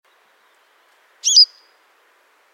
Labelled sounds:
Western Yellow Wagtail (Motacilla flava)
- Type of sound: alarm call, call
- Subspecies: thunbergi
- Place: Lierne, Trøndelag, Norway
- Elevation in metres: 400
- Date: 2020-06-19 19:10